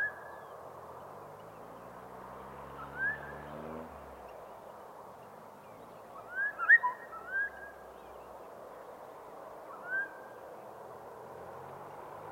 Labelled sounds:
Southern Boubou (Laniarius ferrugineus)
- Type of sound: call